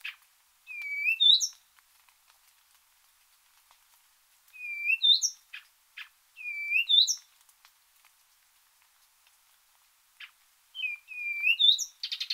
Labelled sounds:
Blyth's Reed Warbler (Acrocephalus dumetorum)